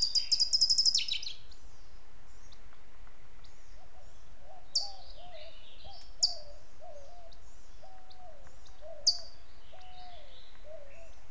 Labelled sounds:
California Towhee (Melozone crissalis)
- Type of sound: song